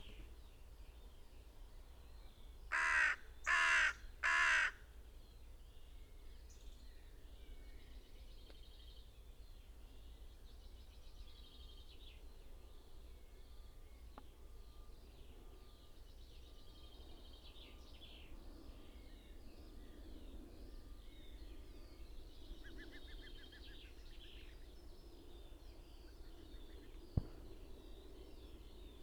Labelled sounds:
Carrion Crow (Corvus corone)
- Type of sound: call
- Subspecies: corone
- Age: adult
- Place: Ryedale District (near West Heslerton), North Yorkshire, England, United Kingdom
- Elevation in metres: 150
- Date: 2020-06-09 07:42
- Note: Crow call ... dpa 4060s in parabolic to MixPre3 ... not edited ... background noise